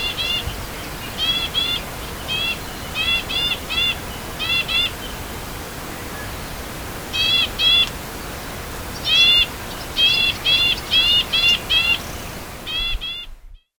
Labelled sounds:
Yellow-bellied Prinia (Prinia flaviventris)
- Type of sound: call